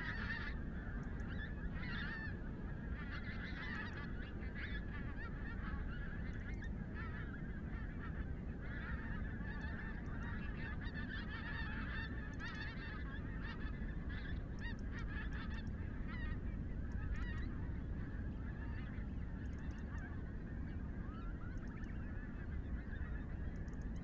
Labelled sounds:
Pink-footed Goose (Anser brachyrhynchus)